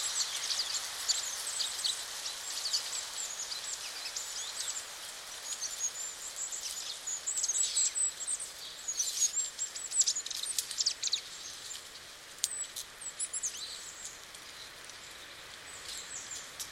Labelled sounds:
Goldcrest (Regulus regulus)
- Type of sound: subsong